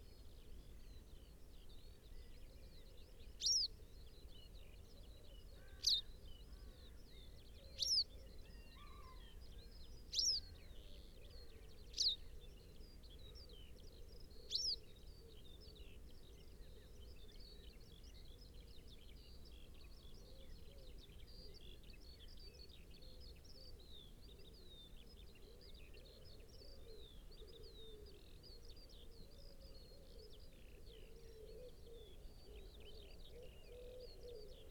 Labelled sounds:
Western Yellow Wagtail (Motacilla flava)